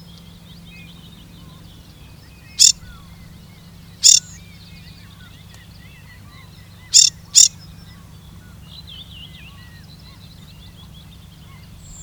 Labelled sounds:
Sedge Warbler (Acrocephalus schoenobaenus)